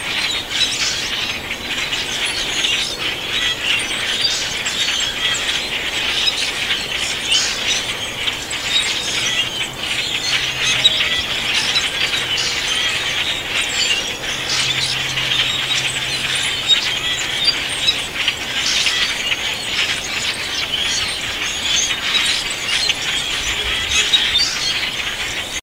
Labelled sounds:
Common Grackle (Quiscalus quiscula)
- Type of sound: call